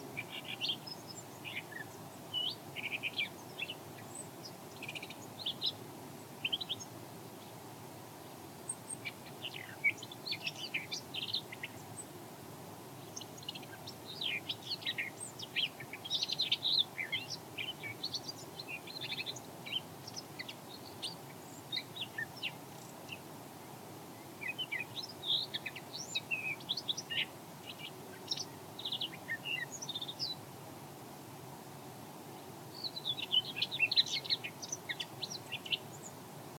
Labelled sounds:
Common Whitethroat (Curruca communis)
- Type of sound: song